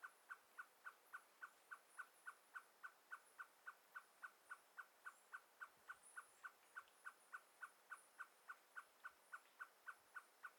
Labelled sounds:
Blackish Tapaculo (Scytalopus latrans)
- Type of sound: song